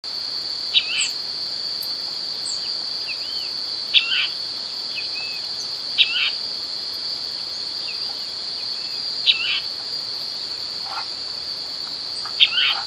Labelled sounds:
Lesser Elaenia (Elaenia chiriquensis)
- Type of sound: song
- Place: Cristalina, Goiás, Brazil
- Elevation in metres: 1200
- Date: 2018-10-17 8:22